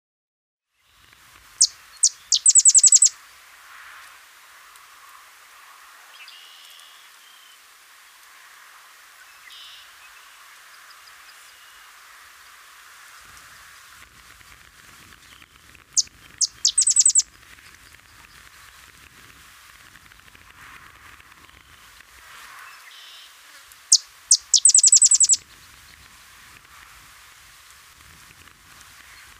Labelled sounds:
Sedge Wren (Cistothorus stellaris)
- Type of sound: song
- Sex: male
- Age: adult
- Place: Plympton-Wyoming, Lambton County, Ontario, Canada
- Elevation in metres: 180
- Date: 2020-07-06 10:08
- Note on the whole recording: Rare breeder in our county. Low-end filtered because of strong south wind